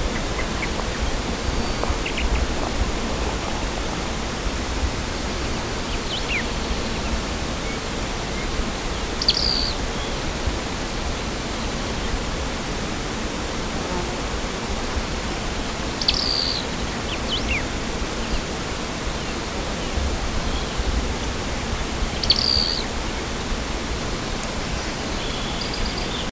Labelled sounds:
Yellow-billed Tit-Tyrant (Anairetes flavirostris)
- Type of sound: song